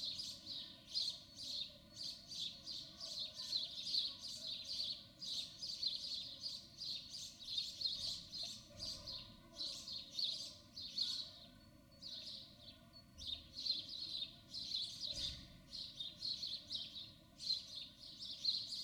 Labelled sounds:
House Sparrow (Passer domesticus)